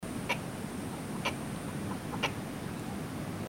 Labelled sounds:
Von der Decken's Hornbill (Tockus deckeni)
- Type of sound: call
- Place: Borena, Oromia, Ethiopia
- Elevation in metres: 750
- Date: 2015-01-17 09:35